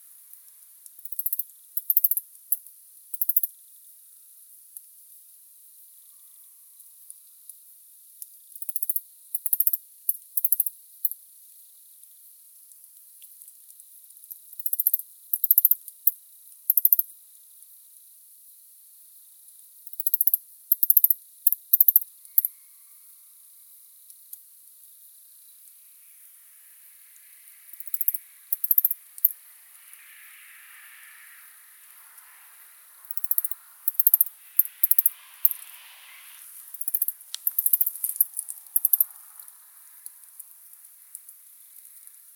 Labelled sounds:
Alpine Saw Bush-cricket (Barbitistes obtusus)
- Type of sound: calling song
- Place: Arrondissement de Carpentras (near Beaumont-du-Ventoux), Vaucluse, Provence-Alpes-Côte d'Azur, France
- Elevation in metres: 1100
- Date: 2022-07-28 22:00